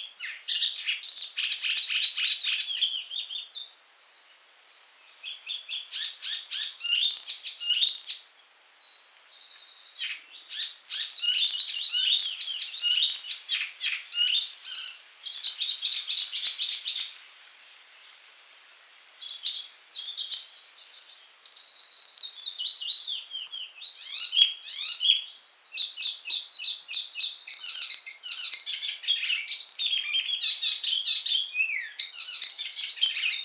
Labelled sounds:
Icterine Warbler (Hippolais icterina)